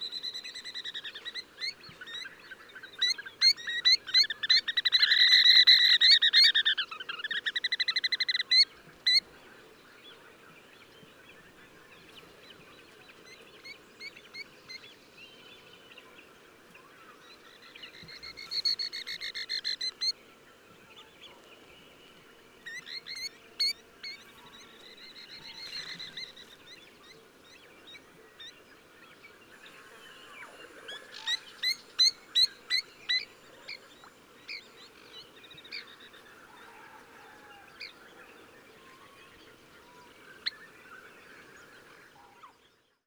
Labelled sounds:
Grey Pratincole (Glareola cinerea)
- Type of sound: parades et poursuites